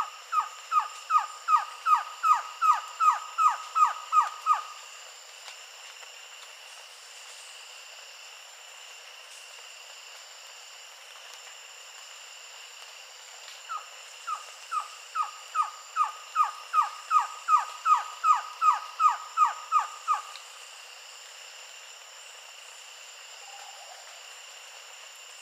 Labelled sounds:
Green-backed Trogon (Trogon viridis)
- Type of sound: song